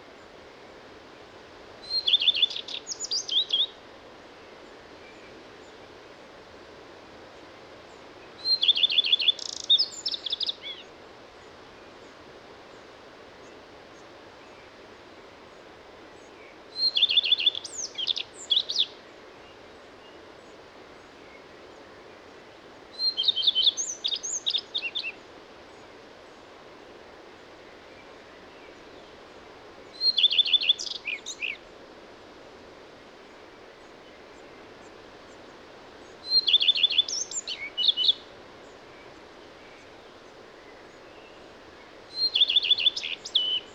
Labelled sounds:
Common Redstart (Phoenicurus phoenicurus)
- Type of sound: song